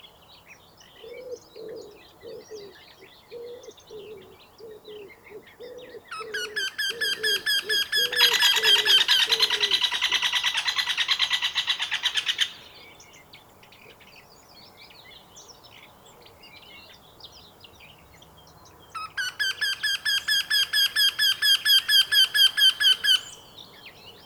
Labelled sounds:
Eurasian Wryneck (Jynx torquilla)
- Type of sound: call